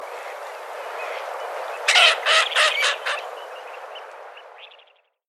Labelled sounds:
Eurasian Teal (Anas crecca)
- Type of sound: call
- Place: S´Albufera, Mallorca, Spain
- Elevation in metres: 0
- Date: 2017-03-13 17:30